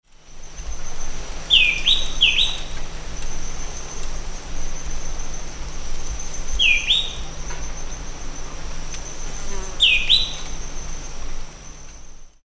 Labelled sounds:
Greenish Schiffornis (Schiffornis virescens)
- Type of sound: song
- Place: Mbaracayu Chino, Canindeyu, Paraguay
- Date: 2000-09-26